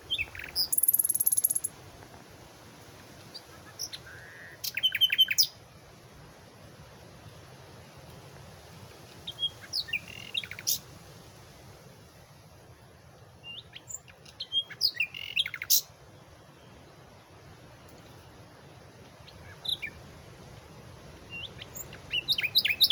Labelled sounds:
Common Nightingale (Luscinia megarhynchos)
- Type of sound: song